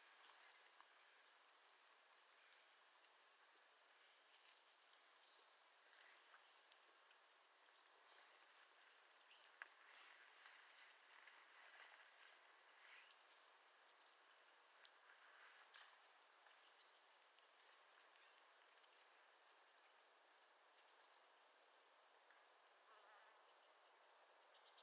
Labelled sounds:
Eared Quetzal (Euptilotis neoxenus)